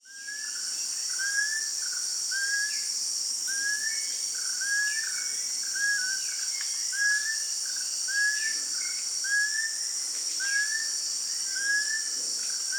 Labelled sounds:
Rufous-collared Kingfisher (Actenoides concretus)
- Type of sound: song
- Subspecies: concretus
- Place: Hulu Langat District (near Hulu Langat), Selangor, Malaysia
- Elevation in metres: 380
- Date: 2023-12-28 08:00